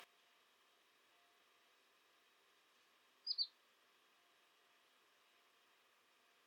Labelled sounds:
Wood Sandpiper (Tringa glareola)
- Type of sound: flight call
- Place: Tacumshin Lake (East End), County Wexford, Ireland
- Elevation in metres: 0
- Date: 2022-07-29 06:00